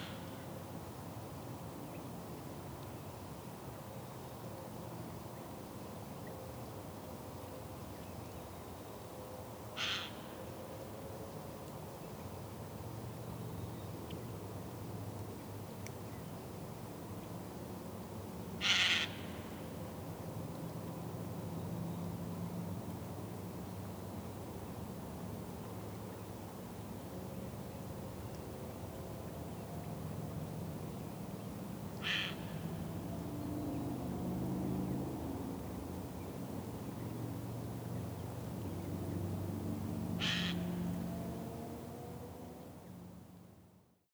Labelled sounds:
Eurasian Jay (Garrulus glandarius)
- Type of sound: call